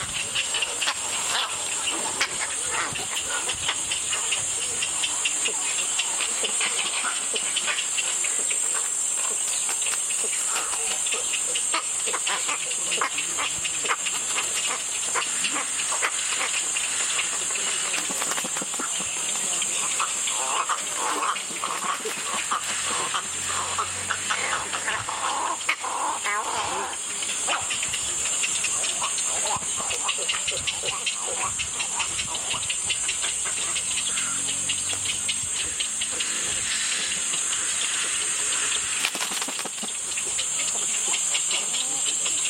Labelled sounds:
Western Cattle Egret (Bubulcus ibis)
- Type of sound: call
- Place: Port Elizabeth, Port Elizabeth, Eastern Cape, South Africa
- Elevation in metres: 10
- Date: 2015-10-31 12:00
- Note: Cattle Egrets recording in a large heronry with other species. They were nesting in trees in a street in a riverside village